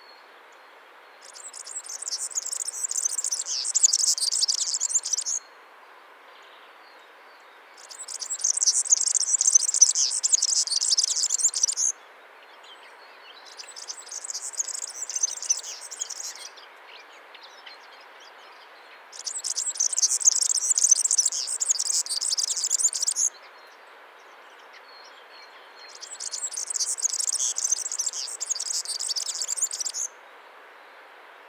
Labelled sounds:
European Serin (Serinus serinus)
- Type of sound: song